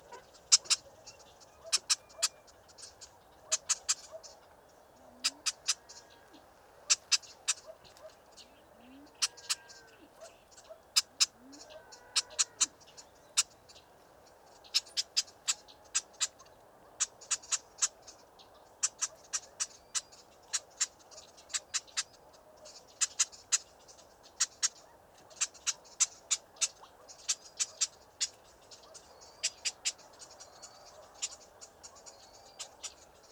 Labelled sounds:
Marsh Wren (Cistothorus palustris)
- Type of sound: call
- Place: Mexico City, Federal District, laguna de San Gregorio Atpulco, Mexico
- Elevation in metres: 2200
- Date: 2022-01-17 09:30